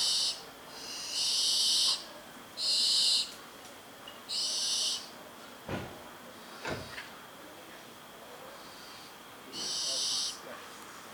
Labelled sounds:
Western Barn Owl (Tyto alba)